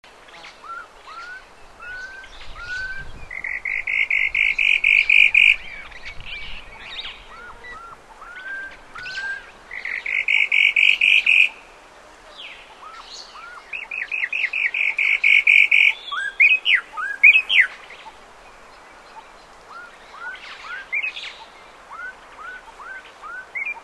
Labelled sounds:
White-browed Robin-Chat (Cossypha heuglini)
- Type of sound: song
- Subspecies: heuglini
- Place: Lake Mburo National Park, Uganda
- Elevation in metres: 1255
- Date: 2015-09-10 15:14
- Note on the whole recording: ID uncertain: bird not seen; same as XC; some wind